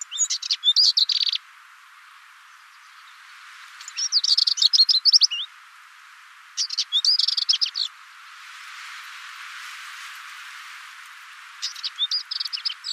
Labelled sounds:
Marmora's Warbler (Curruca sarda)
- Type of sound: song